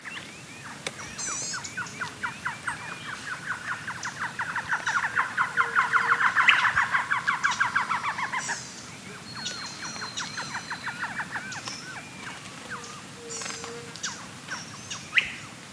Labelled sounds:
Citreoline Trogon (Trogon citreolus)
- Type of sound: song
- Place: Playa de Oro Road, Colima, Mexico
- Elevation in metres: 0
- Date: 2002-03-28 09:00
- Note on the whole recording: ID certainty 100%. (Archiv. tape 143 side A track 40 seq. A)